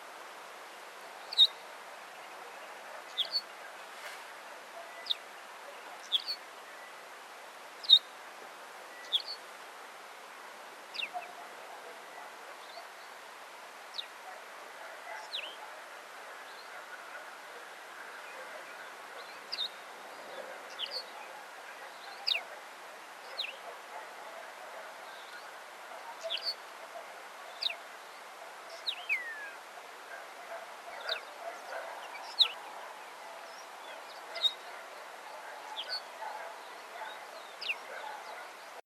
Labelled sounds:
Plain-backed Pipit (Anthus leucophrys)
- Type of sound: song
- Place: Makana Local Municipality (near Grahamstown), Western District, Eastern Cape, South Africa
- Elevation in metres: 650
- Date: 2019-10-28 09:00